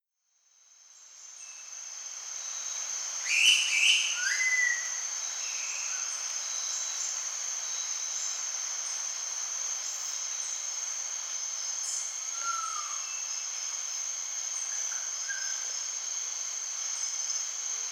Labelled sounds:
Piping Crow (Corvus typicus)
- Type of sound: call
- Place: Kabupaten Buton, Sulawesi Tenggara, Indonesia
- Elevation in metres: 20
- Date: 2018-07-24 00:00
- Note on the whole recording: Generic location provided. Bird recorded around 'north camp' during Operation Wallacea expedition